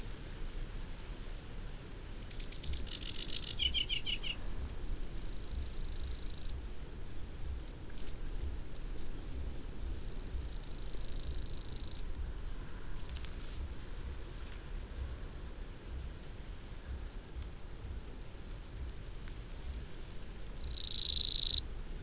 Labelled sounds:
Common Grasshopper Warbler (Locustella naevia)
- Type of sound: song
- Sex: male
- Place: Dervaig, Argyll and Bute, Scotland, United Kingdom
- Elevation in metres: 0
- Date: 2011-04-11 21:53
- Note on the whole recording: Grasshopper warbler song ... not filtered ... parabolic ... windy